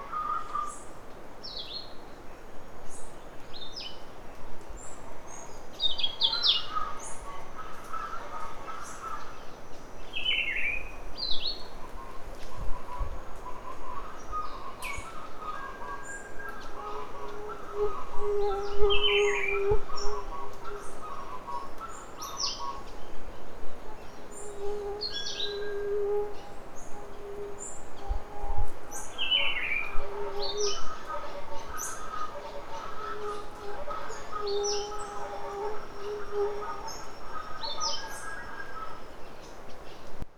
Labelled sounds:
Golden-fronted Greenlet (Pachysylvia aurantiifrons)
- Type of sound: song